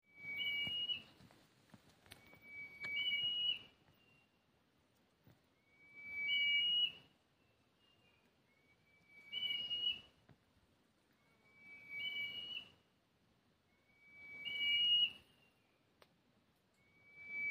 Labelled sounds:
Rubeho Warbler (Scepomycter rubehoensis)
- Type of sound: song
- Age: adult
- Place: Ukaguru Mts, North mamiwa forest, Tanzania
- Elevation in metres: 1000
- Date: 2023-04-12 16:23